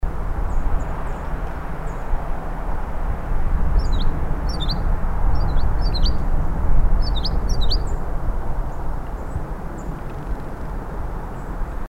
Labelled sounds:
Bjørkespurv (Spizella arborea)
- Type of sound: flock call
- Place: Huntingdon Valley, PA, United States
- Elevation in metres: 50
- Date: 2005-12-11